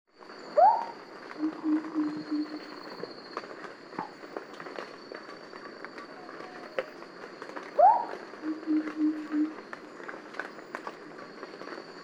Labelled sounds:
Sunda Scops Owl (Otus lempiji)
- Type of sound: song
- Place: Klias Forest Reserve, Sabah, Borneo, Malaysia
- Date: 2017-02-01 06:00